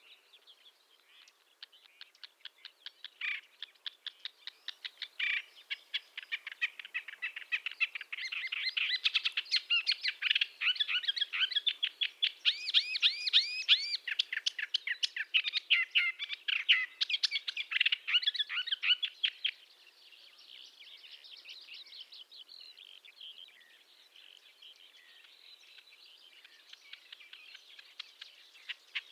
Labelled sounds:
Thick-billed Warbler (Arundinax aedon)
- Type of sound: song
- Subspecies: rufescens
- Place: Tunkinsky District, Buryatiya Republits, Russian Federation
- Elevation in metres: 700
- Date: 2013-06-08 10:30
- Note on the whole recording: Shrubland in pasture. Normalised, 8dB NR, 12dB HP 800Hz